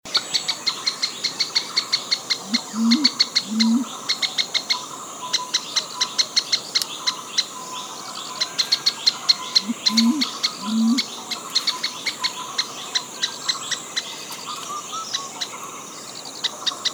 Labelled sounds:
Hill Prinia (Prinia superciliaris)
- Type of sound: call
- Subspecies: klossi
- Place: east of Ho Tuyen Lam Lake, Dalat Plateau, Lam Ha District, Lâm Đồng, Vietnam
- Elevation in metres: 1550
- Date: 2014-03-08 06:59